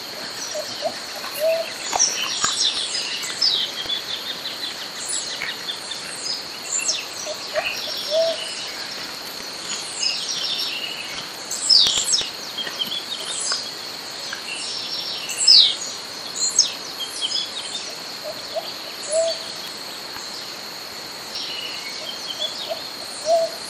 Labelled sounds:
Plumbeous Pigeon (Patagioenas plumbea)
- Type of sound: song
- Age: adult
- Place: Fazenda Grotão, Planaltina, Brasilia, Distrito Federal, Brazil
- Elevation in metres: 1000
- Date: 2022-04-09 6:24